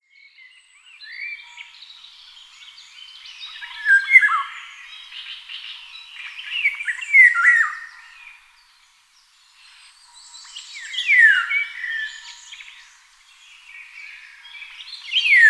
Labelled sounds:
Eurasian Golden Oriole (Oriolus oriolus)
- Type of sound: song
- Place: Heudicourt-sous-les-Côtes, Meuse, Grand Est, France
- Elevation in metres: 240
- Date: 2016-05-27 11:00